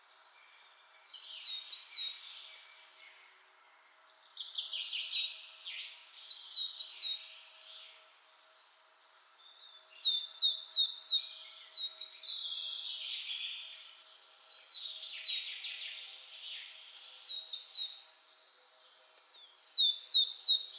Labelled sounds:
Willow Tit (Poecile montanus)
- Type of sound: song